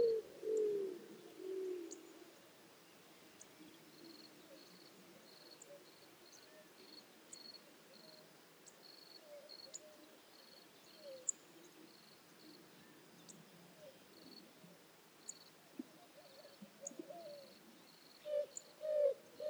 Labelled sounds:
Greater Roadrunner (Geococcyx californianus)
- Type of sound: song